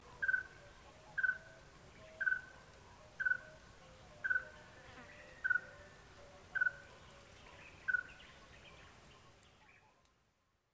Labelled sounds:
Yellow-fronted Tinkerbird (Pogoniulus chrysoconus)
- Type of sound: song
- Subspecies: chrysoconus
- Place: M'bengué, Savanes, Ivory Coast
- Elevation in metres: 360
- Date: 2017-12-04 09:00
- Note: Unusual song in Ivory Coast: short sequence and peculiar tone